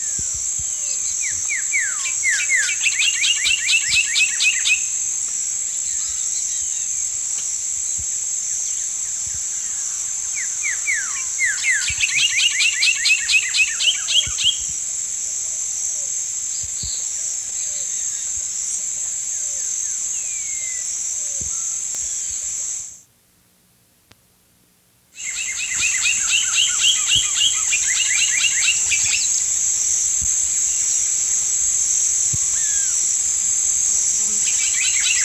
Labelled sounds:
Blue-grey Saltator (Saltator coerulescens)